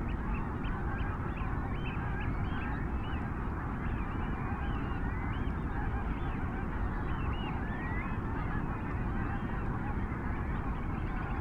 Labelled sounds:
Pink-footed Goose (Anser brachyrhynchus)